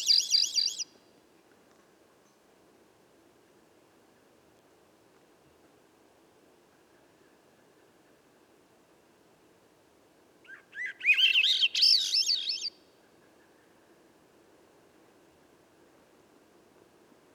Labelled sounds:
Swainson's Thrush (Catharus ustulatus)
- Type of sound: song